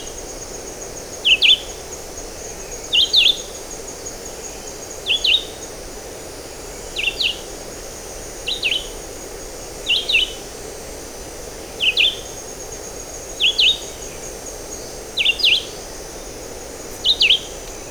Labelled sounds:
Chivi Vireo (Vireo chivi)
- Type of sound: song
- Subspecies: chivi
- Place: Espraiado, Maricá, Rio de Janeiro, Brazil
- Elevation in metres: 420
- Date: 2020-11-30 10:00